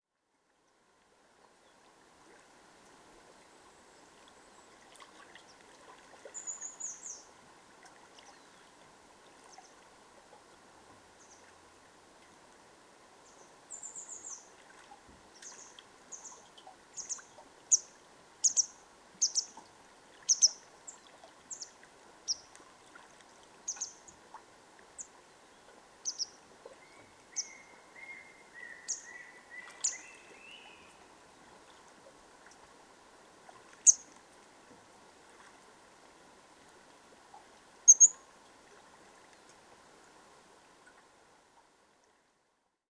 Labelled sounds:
Grey Wagtail (Motacilla cinerea)
- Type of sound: call, flight call
- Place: Hällögern; Västerbotten, Sweden
- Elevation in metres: 0
- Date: 2022-10-01 06:30